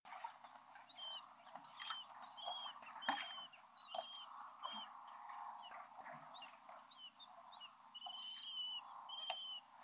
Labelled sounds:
Sabine's Gull (Xema sabini)
- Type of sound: call
- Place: Bay of Biscay (near Hoëdic), Morbihan, Brittany, France
- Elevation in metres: -30
- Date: 2021-09-11 15:30